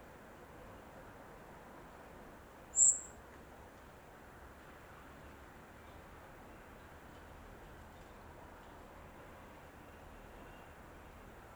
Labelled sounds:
Grey-backed Thrush (Turdus hortulorum)
- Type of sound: call